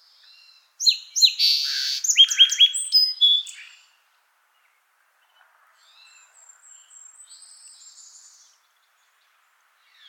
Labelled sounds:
Song Sparrow (Melospiza melodia)
- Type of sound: song